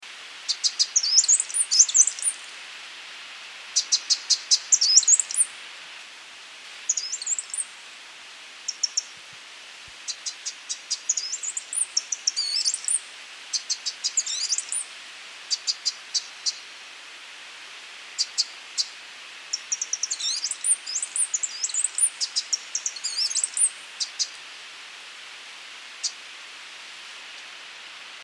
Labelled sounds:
Black-bellied Sunbird (Cinnyris nectarinioides)
- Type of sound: song
- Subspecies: erlangeri
- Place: Melka Ghuba, Oromia, Ethiopia
- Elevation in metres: 1400
- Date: 2015-12-19